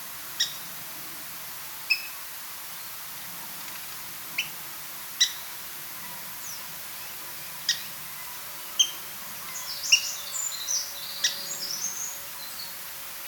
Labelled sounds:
Water Rail (Rallus aquaticus)
- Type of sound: call